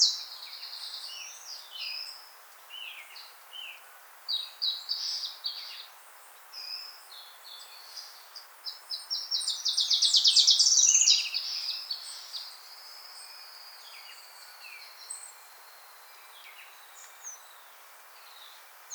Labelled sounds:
Black-crested Warbler (Myiothlypis nigrocristata)
- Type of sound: song